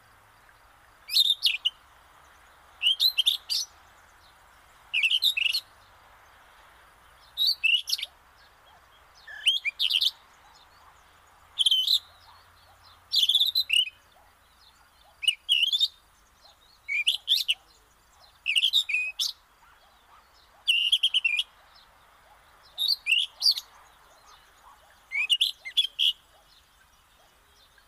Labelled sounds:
Rufous-tailed Scrub Robin (Cercotrichas galactotes)
- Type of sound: song